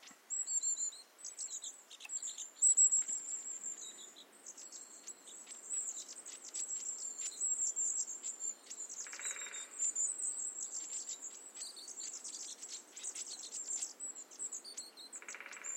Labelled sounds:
Long-tailed Tit (Aegithalos caudatus)
- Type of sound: call
- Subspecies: europaeus
- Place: Staatsbossen, De Koog, Texel, Netherlands
- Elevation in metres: 10
- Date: 2013-11-15 12:00